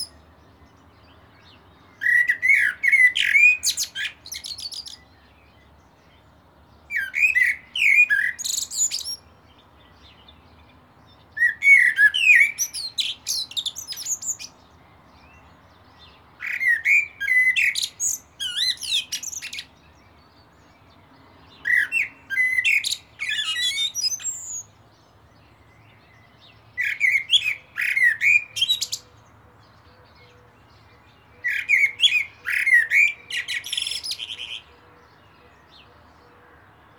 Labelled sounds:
Common Blackbird (Turdus merula)
- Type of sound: song